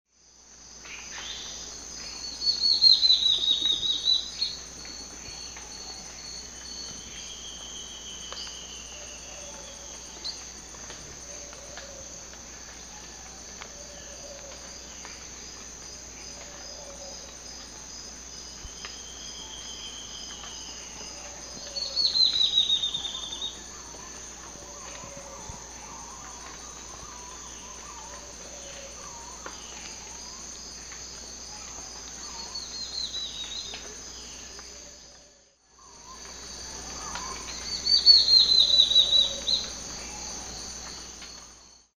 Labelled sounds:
Short-billed Leaftosser (Sclerurus rufigularis)
- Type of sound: song
- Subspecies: brunnescens
- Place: Sucumbíos: 'La Selva Jungle Lodge', n bank Río Napo, Ecuador
- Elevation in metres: 220